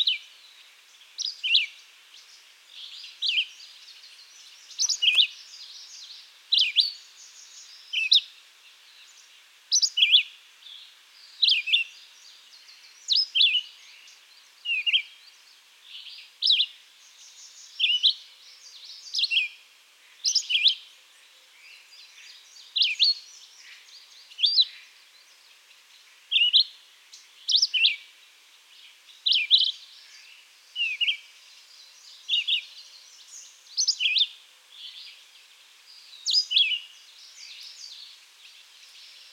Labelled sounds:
Red-eyed Vireo (Vireo olivaceus)
- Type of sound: song